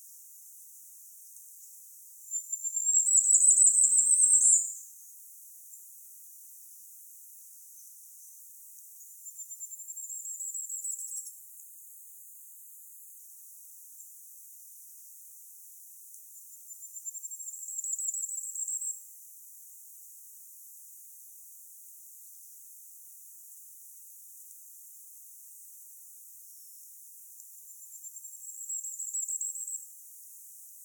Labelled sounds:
Common Firecrest (Regulus ignicapilla)
- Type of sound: song